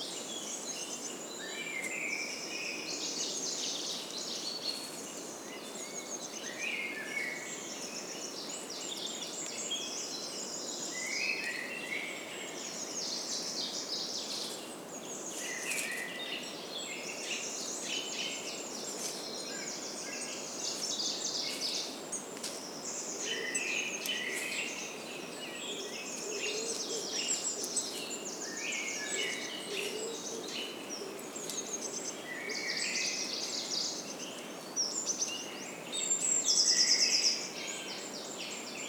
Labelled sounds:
Common Wood Pigeon (Columba palumbus)
- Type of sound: song